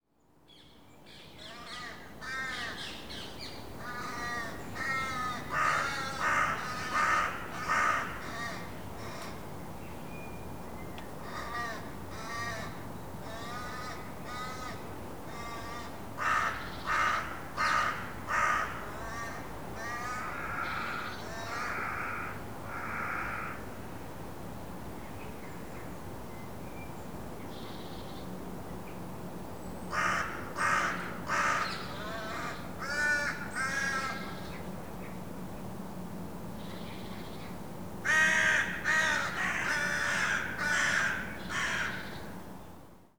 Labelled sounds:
Carrion Crow (Corvus corone)
- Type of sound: song
- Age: adult, juvenile
- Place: Kew Gardens Lion Gate (Stop P) (near Richmond), Greater London, England, United Kingdom
- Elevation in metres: 10
- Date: 2023-04-29 07:30
- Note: Conversation amongst adults and imm